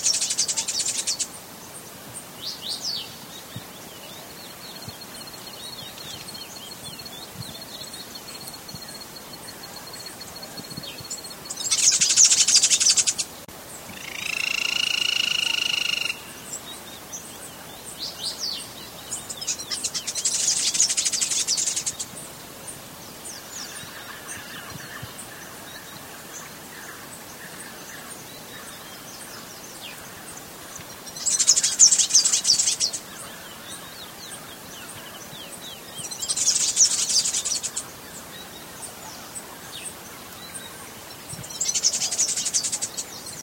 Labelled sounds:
Black-eared Hemispingus (Sphenopsis melanotis)
- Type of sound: song